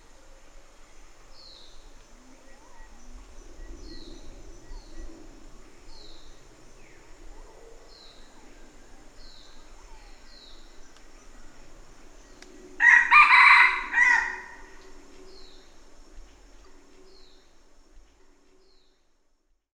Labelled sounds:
Red Junglefowl (Gallus gallus)
- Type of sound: song